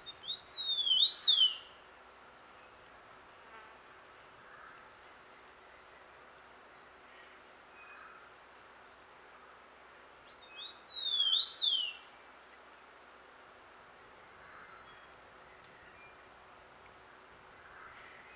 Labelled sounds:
Sunda Bush Warbler (Horornis vulcanius)
- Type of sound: song